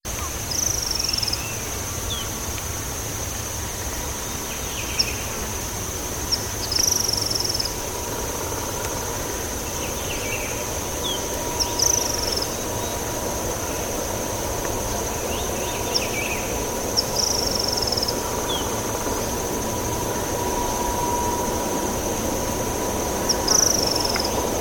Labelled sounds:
White-throated Kingbird (Tyrannus albogularis)
- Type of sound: song
- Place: Alto Araguaia, Mato Grosso, Brazil
- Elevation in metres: 650
- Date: 2013-08-25 08:00